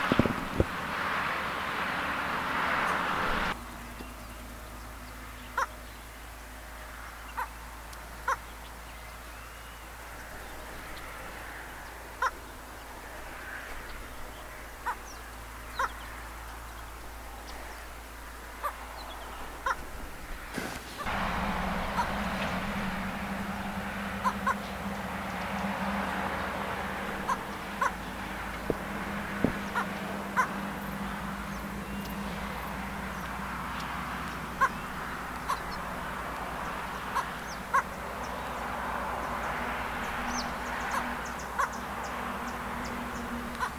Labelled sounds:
Purple Roller (Coracias naevius)